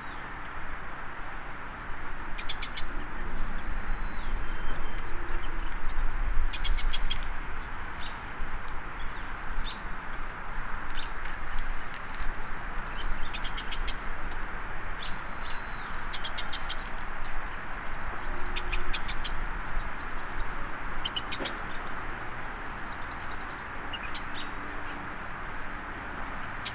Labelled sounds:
Virginia Rail (Rallus limicola)
- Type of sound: Recorded on a Marantz PMD661 recorder using a Sennheiser ME66 microphone. playback-used:no